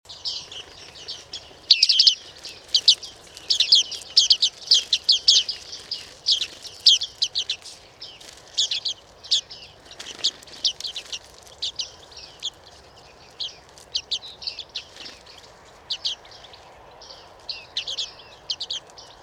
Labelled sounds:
Bearded Reedling (Panurus biarmicus)
- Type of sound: call, flight call
- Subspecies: biarmicus
- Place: Uisge Tatha, Errol, Perth and Kinross, Scotland, United Kingdom
- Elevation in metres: 10
- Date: 2021-12-21 10:00
- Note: Flock feeding in reedbed and flying short distances